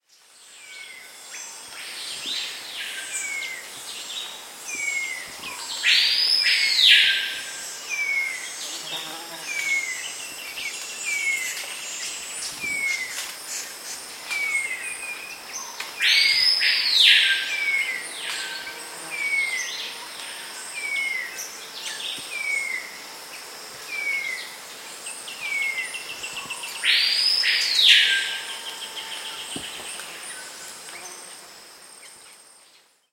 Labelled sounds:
Slaty-capped Shrike-Vireo (Vireolanius leucotis)
- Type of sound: song
- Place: Km 19, road D6, Roura, French Guiana
- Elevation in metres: 220
- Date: 2019-08-22 11:00